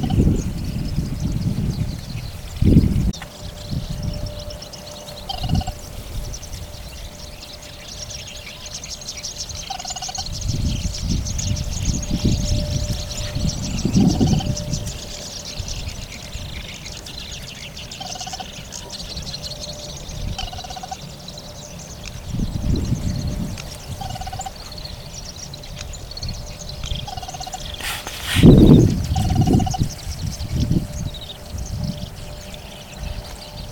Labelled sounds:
Band-bellied Crake (Zapornia paykullii)
- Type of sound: song